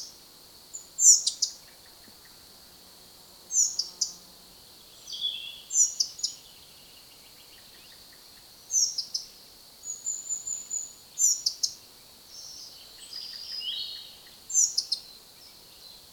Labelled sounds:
Spotted Flycatcher (Muscicapa striata)
- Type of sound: alarm call